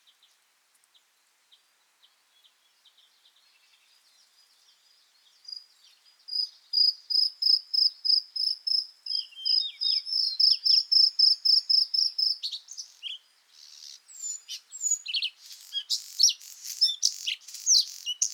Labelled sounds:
Bluethroat (Luscinia svecica)
- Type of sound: song